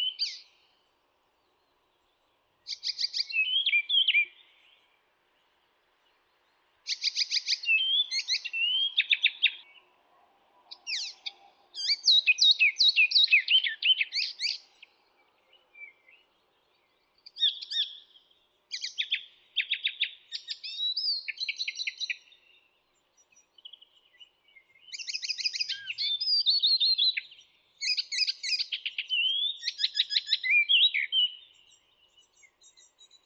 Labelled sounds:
Icterine Warbler (Hippolais icterina)
- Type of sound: song